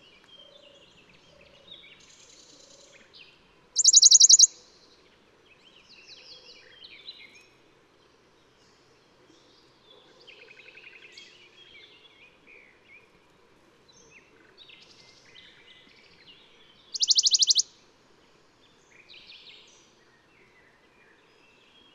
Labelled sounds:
Western Bonelli's Warbler (Phylloscopus bonelli)
- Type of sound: song